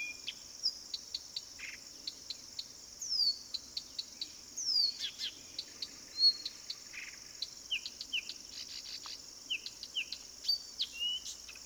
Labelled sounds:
Blyth's Reed Warbler (Acrocephalus dumetorum)
- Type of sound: song